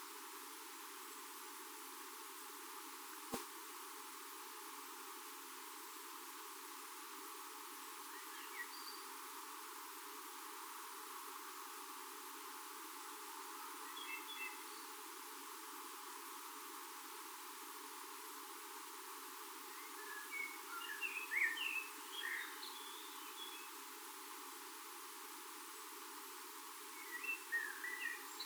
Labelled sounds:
Common Blackbird (Turdus merula)
- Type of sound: song